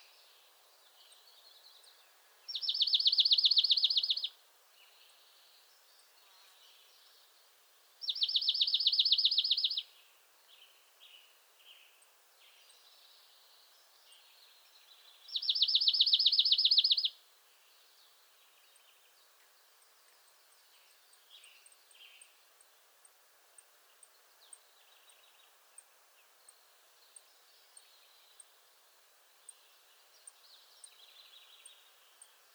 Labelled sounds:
Dark-eyed Junco (Junco hyemalis)
- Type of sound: song